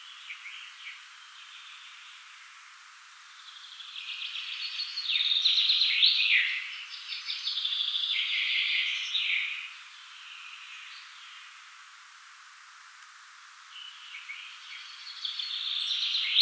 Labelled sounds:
Common Chaffinch (Fringilla coelebs)
- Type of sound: song